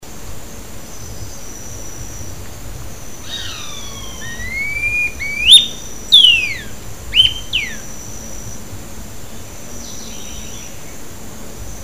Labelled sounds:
Pale-bellied Mourner (Rhytipterna immunda)
- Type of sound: song
- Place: c16 km W Guayara, Beni, BO, Bolivia
- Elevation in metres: 250
- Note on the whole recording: Songs given at dawn in response to playback; this was the first record for Bolivia